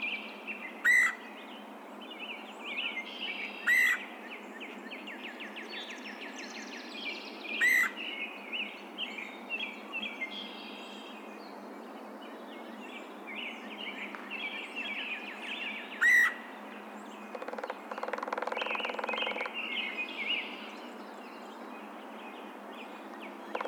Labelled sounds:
Red-headed Woodpecker (Melanerpes erythrocephalus)